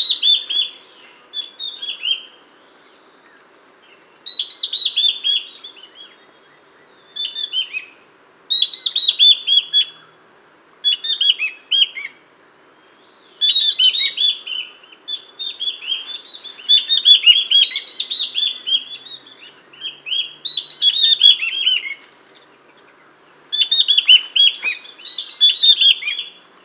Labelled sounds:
Mountain Wren-Babbler (Gypsophila crassa)
- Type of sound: song